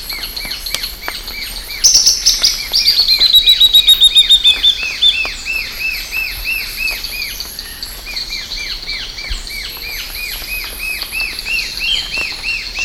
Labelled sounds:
Rufous-breasted Leaftosser (Sclerurus scansor)
- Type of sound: song